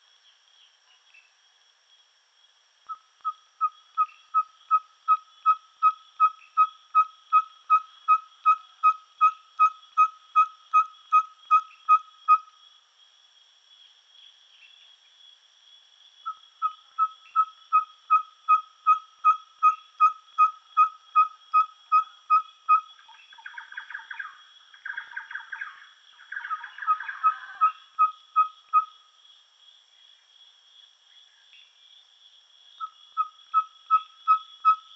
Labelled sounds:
Ferruginous Pygmy Owl (Glaucidium brasilianum)
- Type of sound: song